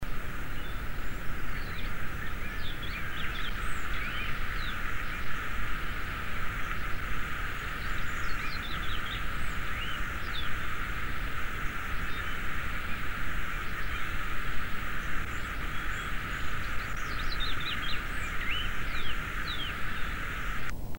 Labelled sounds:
Yellow-breasted Brushfinch (Atlapetes latinuchus)
- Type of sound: song
- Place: Alto de Boqueron (arriba), Vereda Boqueron, San Cristobal, Medellin, Antioquia, Colombia
- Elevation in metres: 2200
- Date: 2000-09-21 07:40